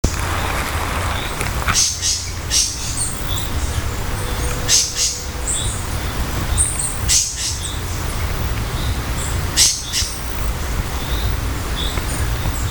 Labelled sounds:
Yellow-legged Thrush (Turdus flavipes)
- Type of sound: call
- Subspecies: flavipes
- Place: RPPN Serra Bonita, Camacan, Bahia., Brazil
- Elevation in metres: 850
- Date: 2015-07-25 16:38